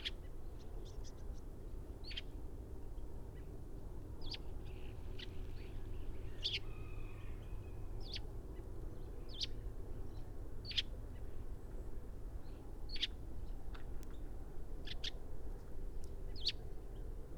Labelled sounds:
Eurasian Tree Sparrow (Passer montanus)
- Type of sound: call